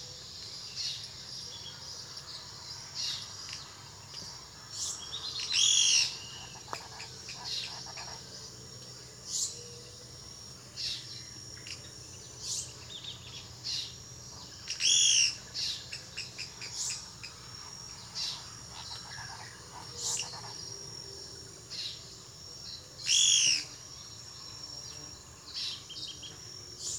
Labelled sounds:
Pale-eyed Pygmy Tyrant (Atalotriccus pilaris)
- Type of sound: song